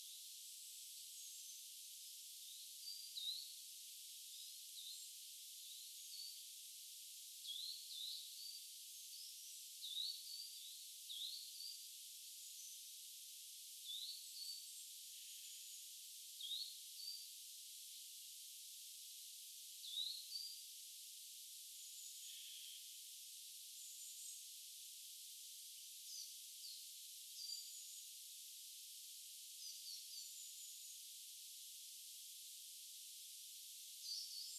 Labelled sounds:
Coal Tit (Periparus ater)
- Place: Stadtwald Augsburg, WEST OF LANGES GERÄUMT, Germany
- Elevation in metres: 500
- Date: 2015-08-04 06:30